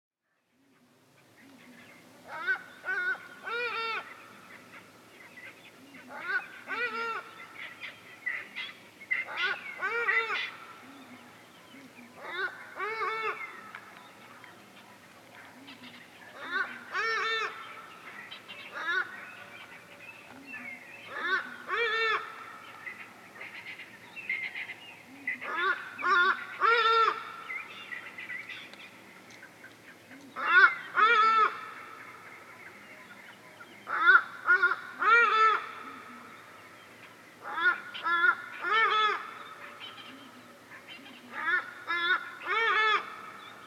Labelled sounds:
Hadada Ibis (Bostrychia hagedash)
- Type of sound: flight call
- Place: Manyeleti Game Reserve, South Africa
- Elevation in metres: 360
- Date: 2023-08-31 07:30